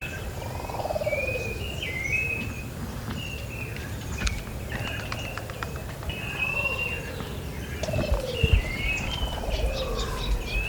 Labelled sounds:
Mourning Collared Dove (Streptopelia decipiens)
- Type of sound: song
- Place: KIA Lodge, Kilimanjaro, Tanzania
- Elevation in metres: 900
- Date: 2017-02-05 06:56